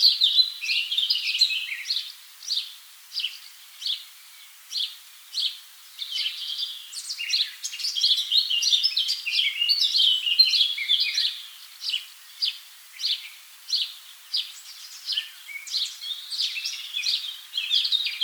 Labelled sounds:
Eurasian Blackcap (Sylvia atricapilla)
- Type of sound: song